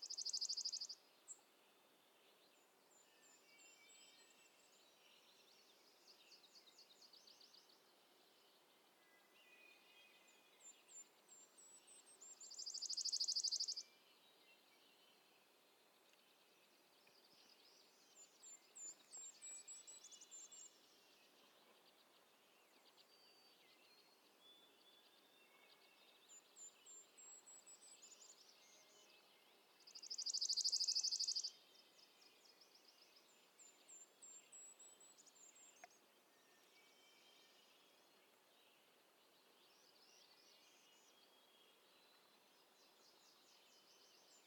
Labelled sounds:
Palm Warbler (Setophaga palmarum)
- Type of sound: song